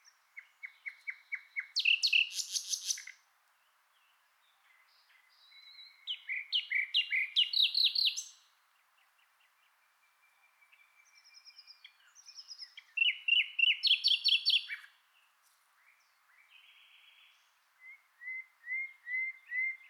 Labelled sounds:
Common Nightingale (Luscinia megarhynchos)
- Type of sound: song